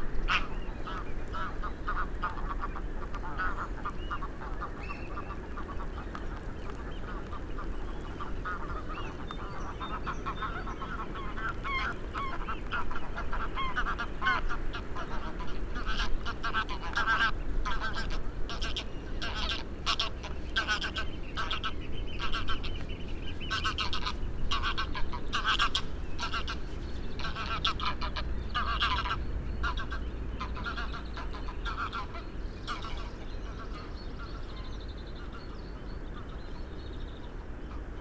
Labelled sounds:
Greylag Goose (Anser anser)
- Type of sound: call